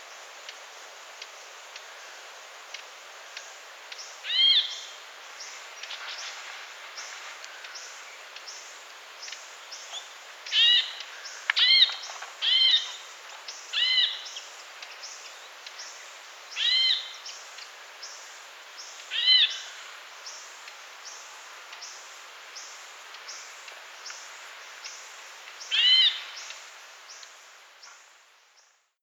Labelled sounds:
Chestnut-vented Nuthatch (Sitta nagaensis)
- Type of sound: call